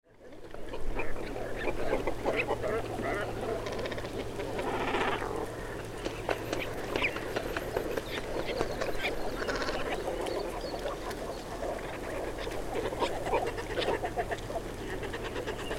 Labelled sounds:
Great Cormorant (Phalacrocorax carbo)
- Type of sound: begging call, call
- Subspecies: sinensis
- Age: juvenile
- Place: Skarvesøen, Nordstrand, Skagen, Frederikshavn Municipality, North Denmark Region, Denmark
- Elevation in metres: 0
- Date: 2016-04-25 12:30
- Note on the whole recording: Greeting sounds between females on the nests and landing males coming in from the sea. Some nestes with new piping chicks, others still building. Noise from bathing Cormorants and displaying Red-necked Grebes